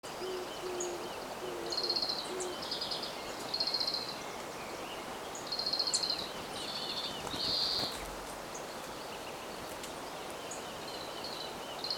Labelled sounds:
Grey-capped Greenfinch (Chloris sinica)
- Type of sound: call, song
- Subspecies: ussuriensis
- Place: Mikhaylovskiy rayon, Primorskiy kray, Russian Federation
- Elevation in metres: 260
- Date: 2015-04-28 06:30